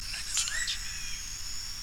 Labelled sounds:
Waved Woodpecker (Celeus undatus)